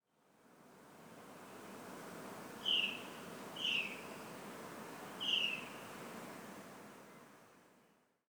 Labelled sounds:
Black-capped Kingfisher (Halcyon pileata)
- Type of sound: call, flight call, nocturnal flight call
- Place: Tianlin Community, Shanghai, China
- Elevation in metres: 10
- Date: 2023-05-14 00:22